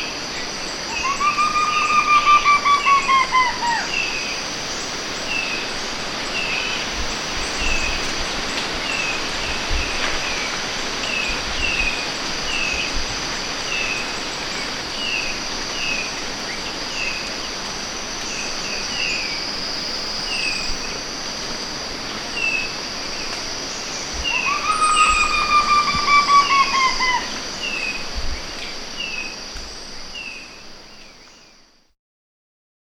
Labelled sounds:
Philippine Trogon (Harpactes ardens)
- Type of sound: song